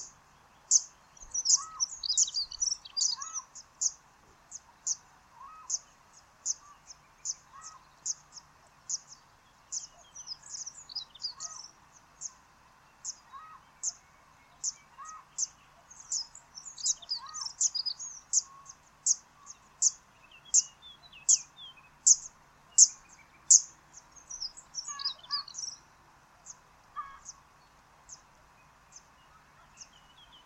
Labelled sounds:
Dunnock (Prunella modularis)
- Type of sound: song